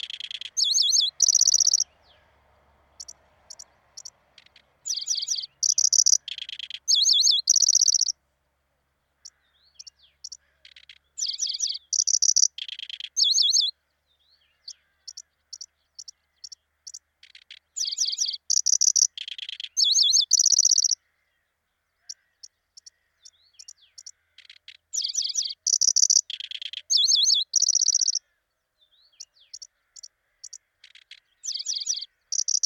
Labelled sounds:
Pallas's Grasshopper Warbler (Helopsaltes certhiola)
- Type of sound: song